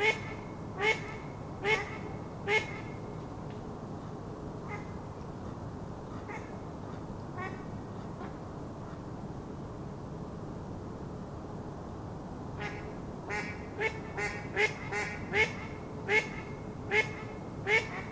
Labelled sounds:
Mallard (Anas platyrhynchos)
- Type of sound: call